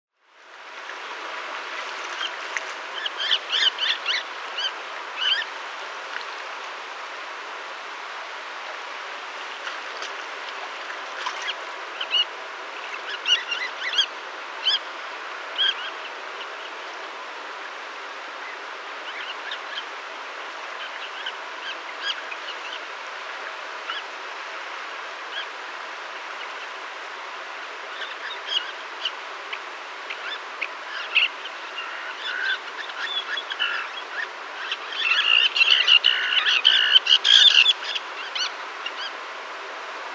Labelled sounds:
Surfbird (Calidris virgata)
- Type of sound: call
- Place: north jetty, Mission Beach, San Diego County, California, United States
- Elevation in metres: 0
- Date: 2013-04-01 08:29